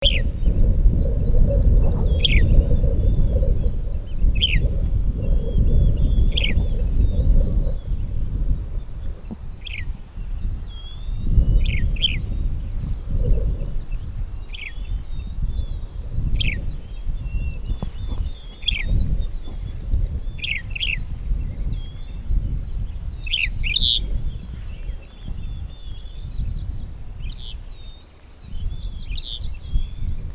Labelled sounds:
Eastern Clapper Lark (Mirafra fasciolata)
- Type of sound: call
- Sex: male
- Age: adult
- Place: Grassland in Vaalbank area, west of Dewetsdorp, Free State, South Africa
- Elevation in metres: 1500
- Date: 2020-12-24 07:00
- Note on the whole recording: calling from fence post